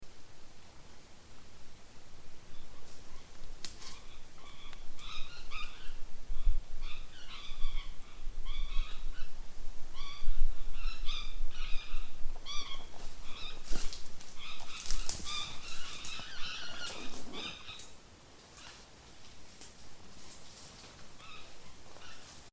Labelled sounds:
Fuertes's Parrot (Hapalopsittaca fuertesi)
- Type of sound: call, flight call
- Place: Reserva La Montaña, Alto Quindío, Salento, Quindío, Colombia
- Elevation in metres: 2800
- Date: 2014-07-02 06:30
- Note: We saw a flock the around 10 individuals foraging on tree the Meliaceae ( Oreopanax sp- Mano de Oso), during birding tour at Central Andes with Bogota Birding